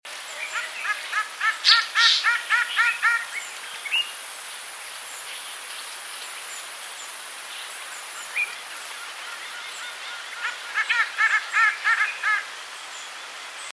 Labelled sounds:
Yellow-bellied Greenbul (Chlorocichla flaviventris)
- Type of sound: call
- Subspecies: occidentalis
- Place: Bonamanzi Game Park, KwaZulu-Natal, South Africa
- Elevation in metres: 200
- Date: 2010-01-05 15:50